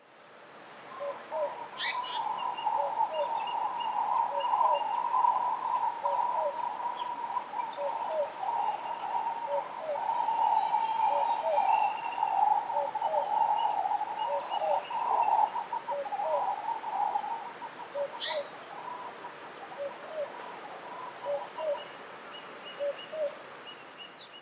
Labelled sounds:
Violet Turaco (Tauraco violaceus)
- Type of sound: call
- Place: Le Firdou, Kolda, Casamance, Senegal
- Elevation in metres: 10
- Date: 2017-05-18 07:30
- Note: Several birds calling the distance; recording substantially amplified